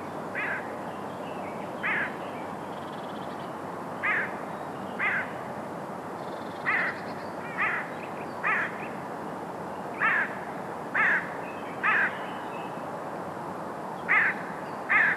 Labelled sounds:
Carrion Crow (Corvus corone)
- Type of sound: call